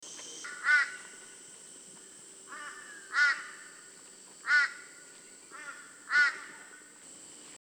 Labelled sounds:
Torresian Crow (Corvus orru)
- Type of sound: call
- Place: Mt Coot-Tha NP, Brisbane, Australia
- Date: 2011-12-30 12:27